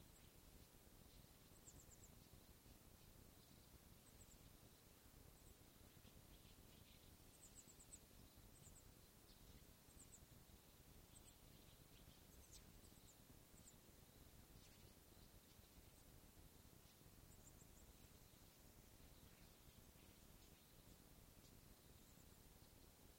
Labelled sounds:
Ethiopian Siskin (Serinus nigriceps)